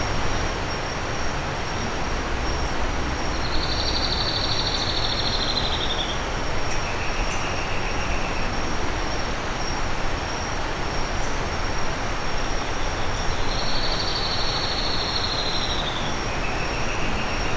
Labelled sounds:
Spot-winged Antbird (Myrmelastes leucostigma)
- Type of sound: song
- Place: Bosques de Bavaria, Villavicencio, Meta, Colombia
- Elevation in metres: 650
- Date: 2019-11-05 06:00
- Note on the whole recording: I recorded the bird near a small river. It was in undergrowth vegetation